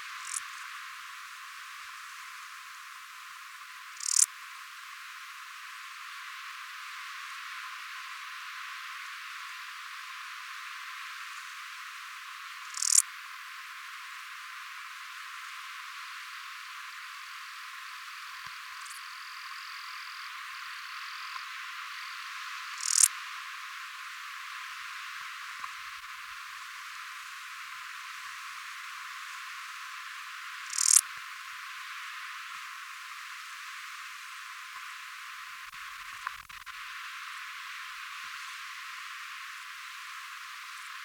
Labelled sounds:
Stal's Saddle Bush-cricket (Lluciapomaresius stalii)
- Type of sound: calling song